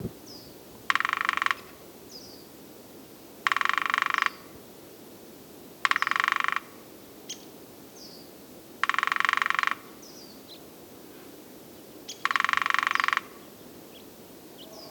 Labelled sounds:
Ladder-backed Woodpecker (Dryobates scalaris)
- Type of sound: call, drumming
- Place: Finisterra, Pima County, Arizona, United States
- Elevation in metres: 950
- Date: 2024-01-20 08:00